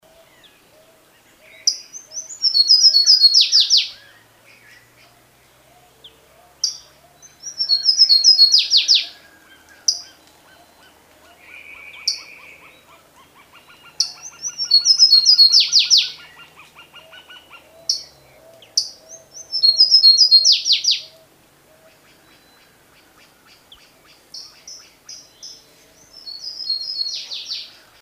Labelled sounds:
Flavescent Warbler (Myiothlypis flaveola)
- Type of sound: canto
- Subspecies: flaveola
- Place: Faisas, Trairi-CE, Ceará, Brazil
- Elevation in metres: 65
- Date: 2013-12-27 06:05
- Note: habitat:Restinga; recorder:Sony; microphone:Sennheiser ME-066; volume setting:automático; weather:Ensolarado